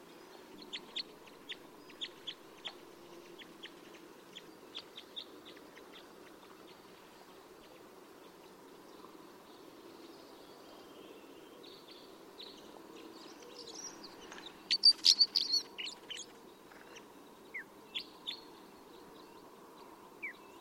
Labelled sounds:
Two-barred Crossbill (Loxia leucoptera)
- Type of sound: call